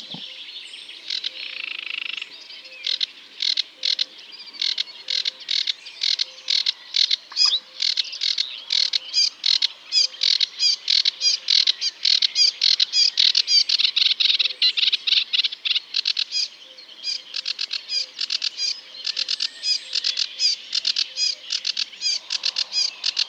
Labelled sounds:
Sedge Warbler (Acrocephalus schoenobaenus)
- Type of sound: song